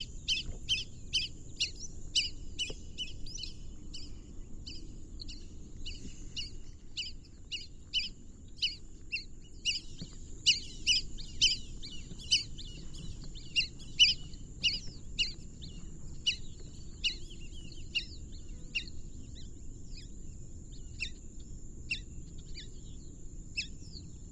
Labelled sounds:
Black-bellied Whistling Duck (Dendrocygna autumnalis)
- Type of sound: alarm call
- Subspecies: fulgens
- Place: Minatitlan, refineria de SAnta Alejandrina, Veracruz, Mexico
- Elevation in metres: 40
- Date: 2015-07-30 07:30